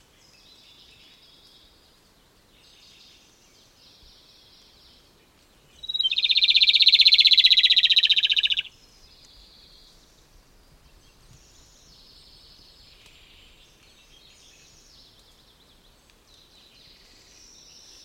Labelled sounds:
Rufous-tailed Robin (Larvivora sibilans)
- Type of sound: song